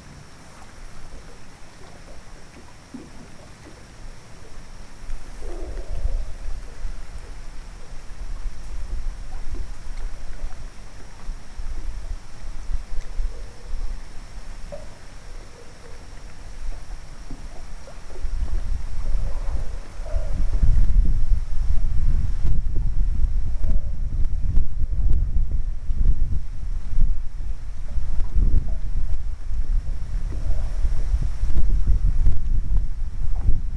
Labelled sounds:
White-eared Night Heron (Gorsachius magnificus)
- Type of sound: call